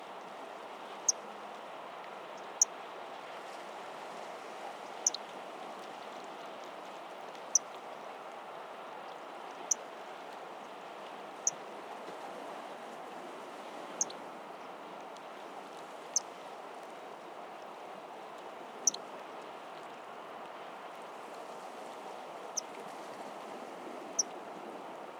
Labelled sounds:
Yellowhammer (Emberiza citrinella)
- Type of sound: call
- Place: Holmsund, Västerbottens län, Sweden
- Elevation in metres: 0
- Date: 2018-10-09 08:00